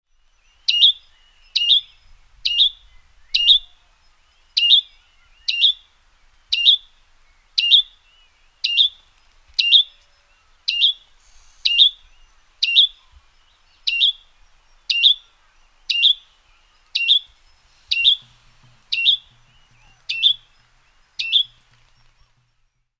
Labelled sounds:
Black-throated Prinia (Prinia atrogularis)
- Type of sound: song
- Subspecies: khasiana
- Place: India Shillong, India
- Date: 2007-04-07